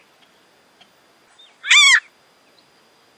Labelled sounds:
Large-billed Tern (Phaetusa simplex)
- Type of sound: call
- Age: adult
- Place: Santa Rita do Novo Destino, Goiás, Chácara Jayrson, Brazil
- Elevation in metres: 500
- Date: 2020-11-05 17:42